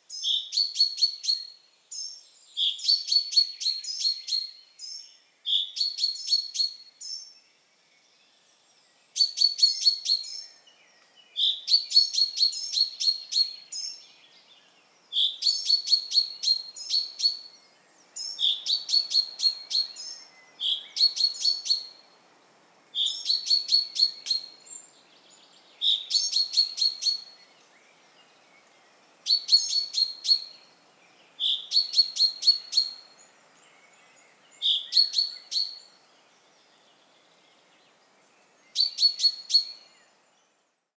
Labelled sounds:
Common Chaffinch (Fringilla coelebs)